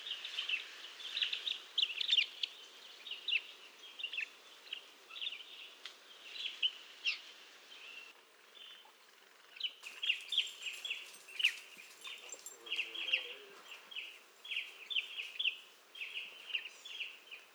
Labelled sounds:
Grey Silky-flycatcher (Ptiliogonys cinereus)
- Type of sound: call